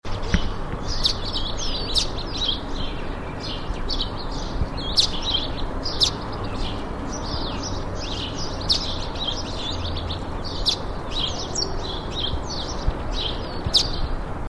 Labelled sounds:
Southern Masked Weaver (Ploceus velatus)
- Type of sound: call
- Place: Windhoek, Namibia
- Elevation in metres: 1670
- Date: 2009-11-10 06:08